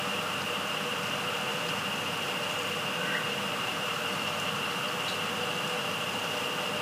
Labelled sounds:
Western Swamphen (Porphyrio porphyrio)
- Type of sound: nocturnal flight call
- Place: Montpellier, Hérault, Occitanie, France
- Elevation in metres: 40
- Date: 2023-09-18 04:49